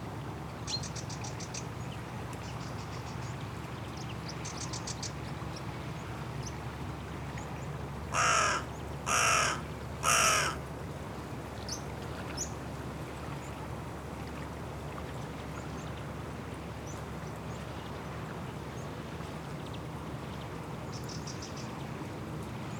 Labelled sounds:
Hooded Crow (Corvus cornix)
- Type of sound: flight call